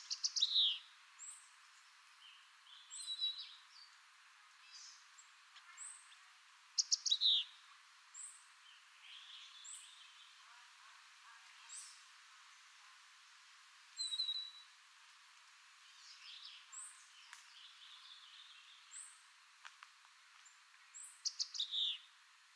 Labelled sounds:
Scrub Euphonia (Euphonia affinis)
- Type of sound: song
- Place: Calakmul, Campeche, Mexico
- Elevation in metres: 240
- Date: 2016-08-17 08:00